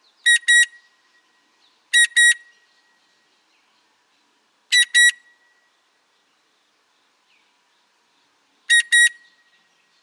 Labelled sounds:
Chestnut-winged Cuckoo (Clamator coromandus)